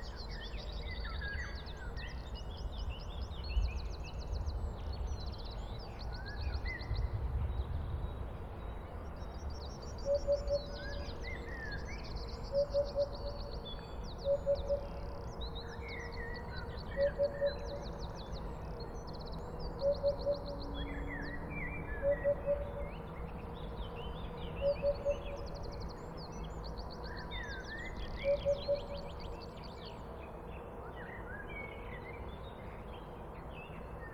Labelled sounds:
Eurasian Hoopoe (Upupa epops)
- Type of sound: song